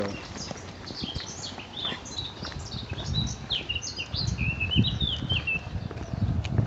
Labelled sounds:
Eurasian Blackcap (Sylvia atricapilla)
- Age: adult
- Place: Montussan, Gironde, Nouvelle-Aquitaine, France
- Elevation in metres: 20
- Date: 2021-05-09 09:23